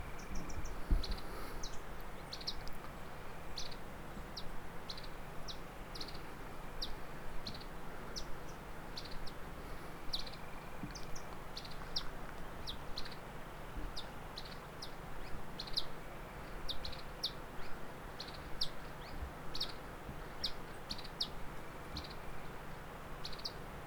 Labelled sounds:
White-throated Tyrannulet (Mecocerculus leucophrys)
- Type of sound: dawn song, song
- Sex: male
- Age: adult
- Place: Reserva Guaquira, Vereda Pueblo Nuevo, Ubaque, Cundinamarca, Colombia
- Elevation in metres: 2800
- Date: 2020-01-06 06:00
- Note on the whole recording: Male seen and heard on forest edge, singing from a exposed perch near to a bamboo chusquea stand